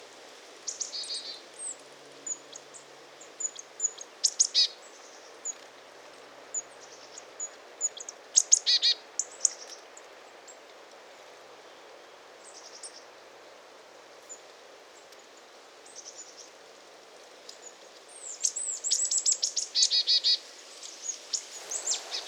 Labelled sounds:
Marsh Tit (Poecile palustris)
- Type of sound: alarm call, call, interaction calls, various calls
- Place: Moisson, Yvelines, Île-de-France, France
- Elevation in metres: 30
- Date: 2021-03-07 08:00